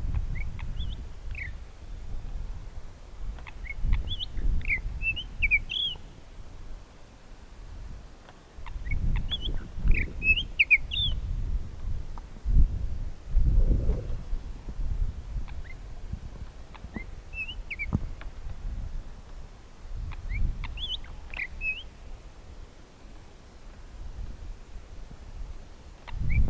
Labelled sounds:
Ant-eating Chat (Myrmecocichla formicivora)
- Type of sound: call